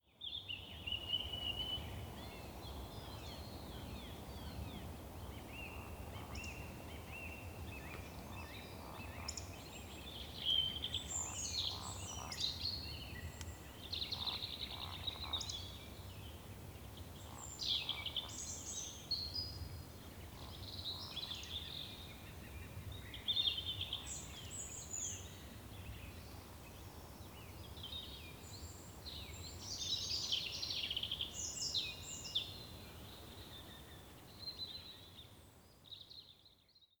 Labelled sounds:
Eurasian Woodcock (Scolopax rusticola)
- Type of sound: song
- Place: Naturpark Stromberg-Heuchelberg, Baden-Württemberg, Germany
- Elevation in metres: 300
- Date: 2021-05-23 21:55